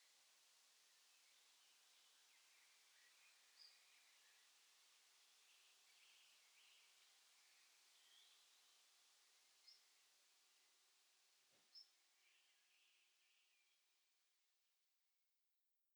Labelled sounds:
Common Chiffchaff (Phylloscopus collybita)
- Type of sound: call